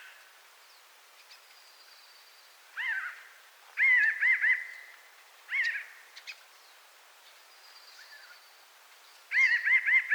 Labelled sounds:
Pinyon Jay (Gymnorhinus cyanocephalus)
- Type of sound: call